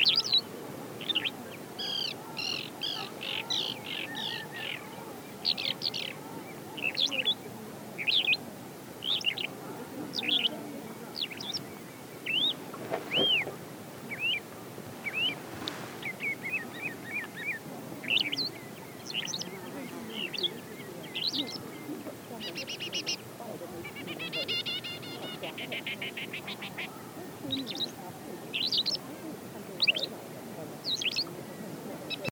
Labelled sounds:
Tibetan Lark (Melanocorypha maxima)
- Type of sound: song